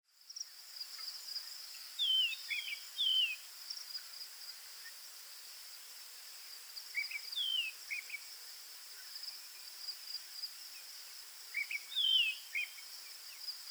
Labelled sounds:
White-browed Scrub Robin (Cercotrichas leucophrys)
- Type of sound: song
- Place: Paraa, Murchinson Falls National Park, NW Uganda, Uganda
- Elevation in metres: 650
- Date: 2015-03-12 05:57